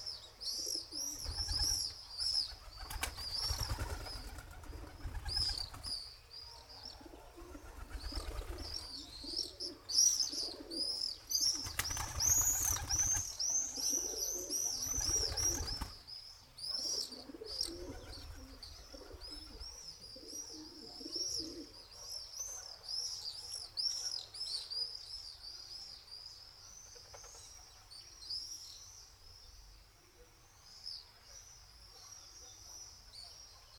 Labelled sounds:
Common Swift (Apus apus)
- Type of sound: flight call